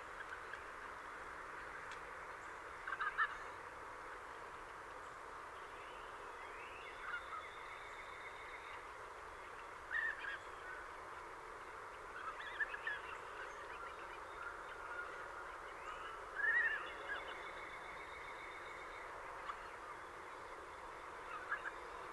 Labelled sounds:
Canvasback (Aythya valisineria)
- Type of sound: call